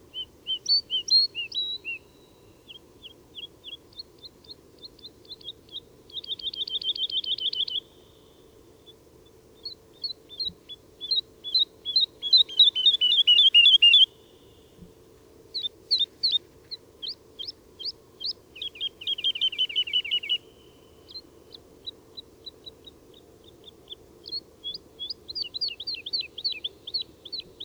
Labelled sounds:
Woodlark (Lullula arborea)
- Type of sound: song